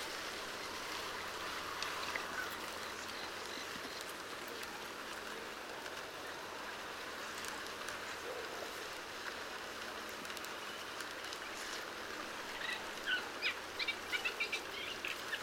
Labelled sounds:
Moustached Warbler (Acrocephalus melanopogon)
- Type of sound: song